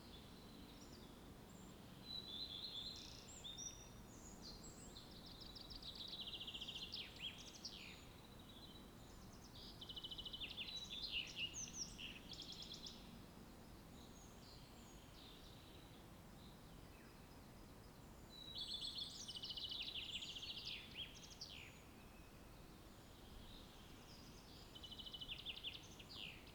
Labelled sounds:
Common Redstart (Phoenicurus phoenicurus)
- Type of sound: song